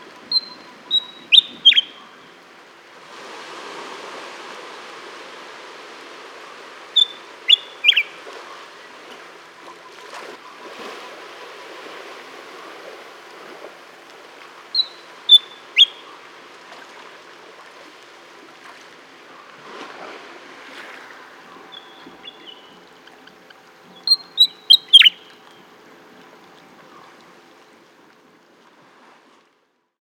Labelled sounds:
Willie Wagtail (Rhipidura leucophrys)
- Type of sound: song